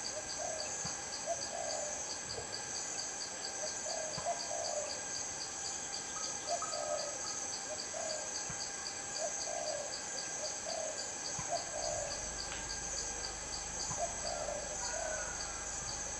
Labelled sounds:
Spotted Dove (Spilopelia chinensis)
- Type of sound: song